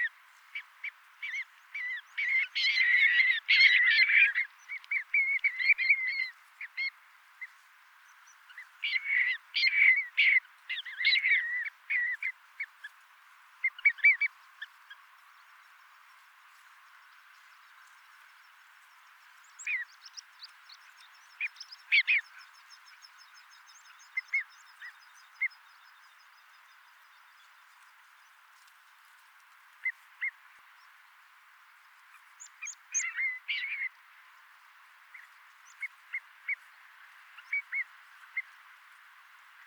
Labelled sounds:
European Golden Plover (Pluvialis apricaria)
- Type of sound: call